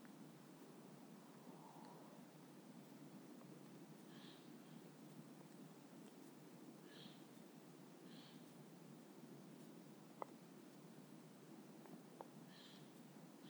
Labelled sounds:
Eurasian Jay (Garrulus glandarius)
- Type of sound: call